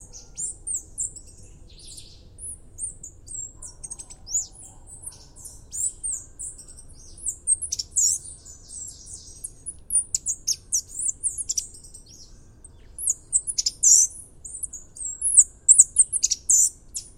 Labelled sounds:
Green-striped Brushfinch (Arremon virenticeps)
- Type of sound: song
- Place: Mex DF entrance Desierto de los Leones, Mexico
- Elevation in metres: 2900
- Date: 2015-06-16 09:00
- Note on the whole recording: the best I get so far. two birds on the ground speaking together..The recording is from these two birds not just one